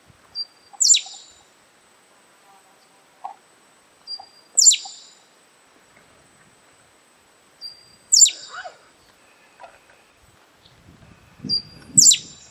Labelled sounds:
Serra Finch (Embernagra longicauda)
- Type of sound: song
- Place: Botumirim, Minas Gerais, Brazil
- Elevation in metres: 950
- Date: 2020-01-14 6:32